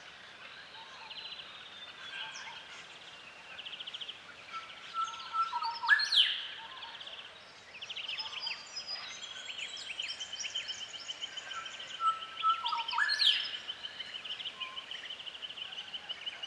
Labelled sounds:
Grey Shrikethrush (Colluricincla harmonica)
- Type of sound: song